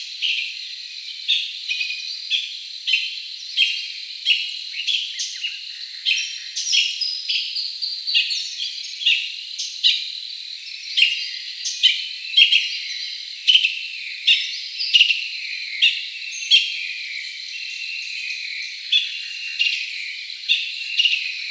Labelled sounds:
Yellow-streaked Greenbul (Phyllastrephus flavostriatus)
- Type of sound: call
- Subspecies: uzungwensis
- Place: Vikongwa camp and general area, Ndundulu, Udzungwa Mts, Tanzania
- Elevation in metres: 1385
- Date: 2018-11-02 08:08
- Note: Volume increase and high pass filter applied using Audacity. At 1.8 and 2.0 sec unknown - guessing a sunbird